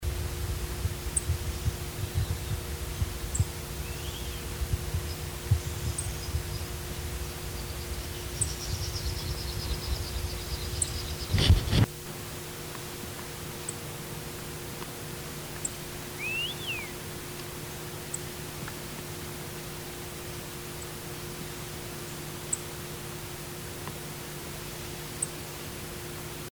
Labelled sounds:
Tucuman Mountain Finch (Poospiza baeri)
- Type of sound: call
- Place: Salta: Finca El Candado, Argentina
- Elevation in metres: 2920
- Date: 2009-03-27 08:40
- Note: Attracted with song of P. garleppi. Tape ref. B 117-118, 124-127